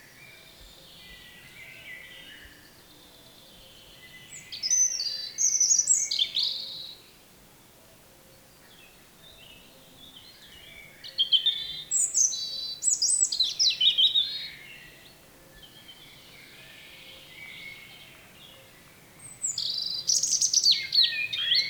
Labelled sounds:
European Robin (Erithacus rubecula)
- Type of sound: song